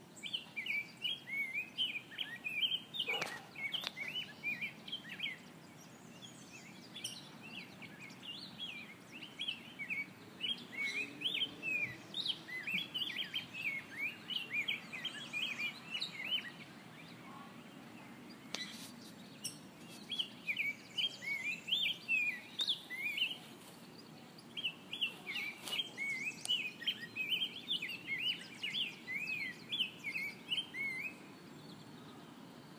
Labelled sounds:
Rose-breasted Grosbeak (Pheucticus ludovicianus)
- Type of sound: song
- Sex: male
- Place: Dover, Kent County, Delaware, United States
- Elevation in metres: 10
- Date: 2016-05-03 14:00